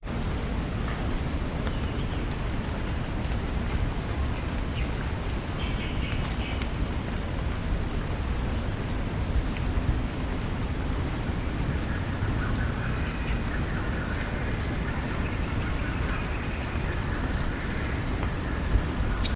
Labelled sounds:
Crimson Sunbird (Aethopyga siparaja)
- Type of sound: song
- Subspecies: siparaja
- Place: Bukit Batok Nature Park, Singapore
- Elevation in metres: 20
- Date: 2010-08-29